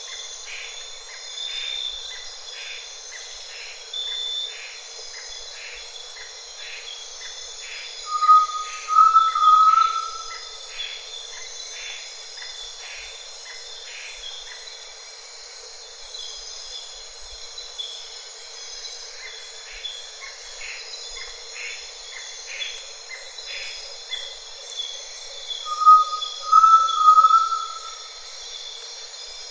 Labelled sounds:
Undulated Tinamou (Crypturellus undulatus)
- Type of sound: song